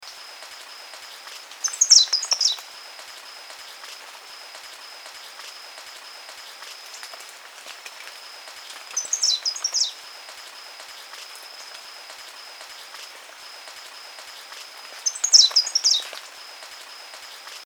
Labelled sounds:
Mountain Leaf Warbler (Phylloscopus trivirgatus)
- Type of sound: song
- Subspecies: trivirgatus
- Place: Gunung Rinjani, above Senaru, Lombok, West Nusa Tenggara, Indonesia
- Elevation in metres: 800
- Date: 2012-11-13 13:04
- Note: Probably the same individual as XC166715